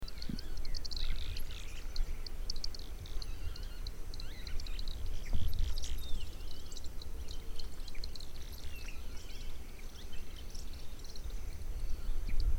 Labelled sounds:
Fork-tailed Flycatcher (Tyrannus savana)
- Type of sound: song
- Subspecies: savana
- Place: Forestal Belga (Cruce Caballero), San Pedro, Misiones, Argentina
- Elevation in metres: 420
- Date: 2019-10-20 10:00
- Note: BLL536-14 "AVES ARGENTINAS/AOP Inventario Fauna"